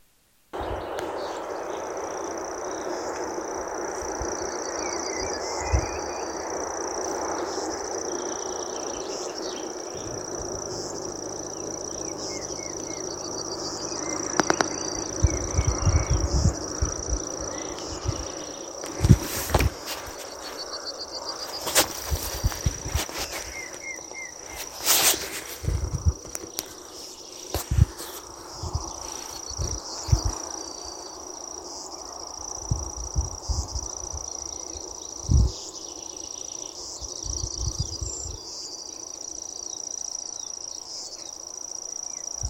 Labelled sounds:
Common Grasshopper Warbler (Locustella naevia)
- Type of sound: song
- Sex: male
- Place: Åstorp Backre, Falköping Municipality, Västra Götalands län, Sweden
- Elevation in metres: 160
- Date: 2021-06-06 21:00